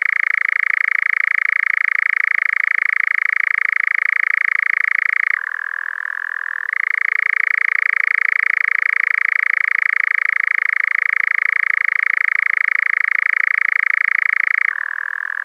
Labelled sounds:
European Nightjar (Caprimulgus europaeus)
- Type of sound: song